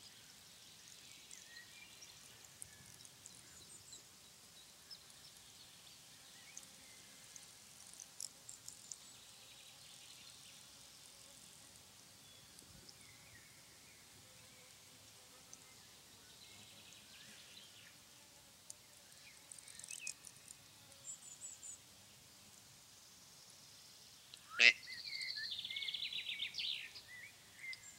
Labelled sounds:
Gadwall (Mareca strepera)
- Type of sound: call